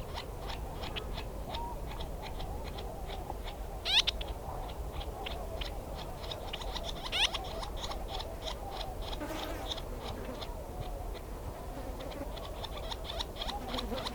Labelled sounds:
Scissor-tailed Kite (Chelictinia riocourii)